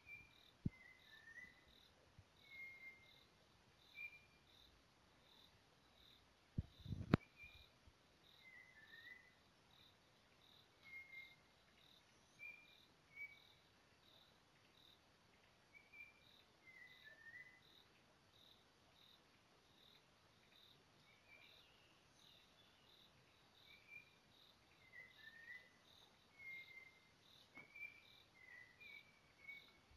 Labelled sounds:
Yellow-backed Oriole (Icterus chrysater)
- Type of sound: song